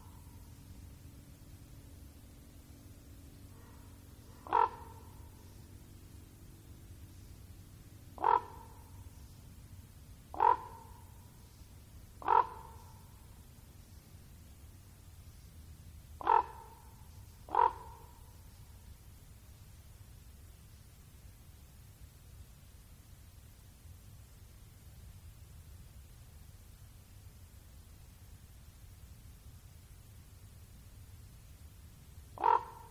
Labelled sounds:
Northern Raven (Corvus corax)
- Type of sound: call